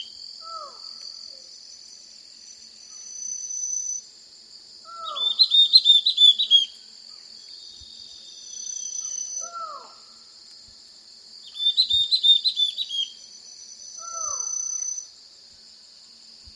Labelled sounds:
Collared Forest Falcon (Micrastur semitorquatus)
- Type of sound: call
- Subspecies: semitorquatus
- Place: Saül, French Guiana
- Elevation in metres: 220
- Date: 2017-08-26 07:00